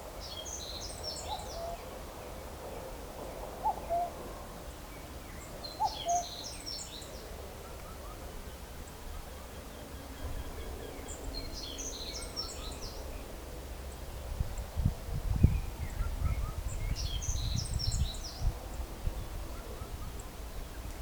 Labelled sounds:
Black-faced Bunting (Emberiza spodocephala)
- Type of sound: song